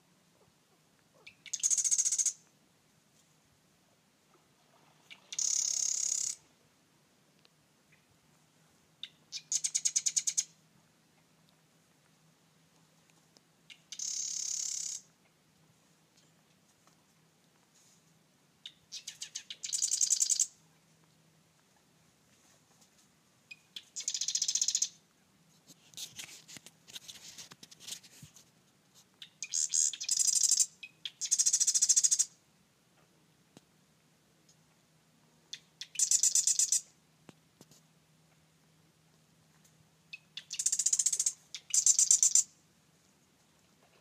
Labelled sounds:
Marsh Wren (Cistothorus palustris)
- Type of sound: song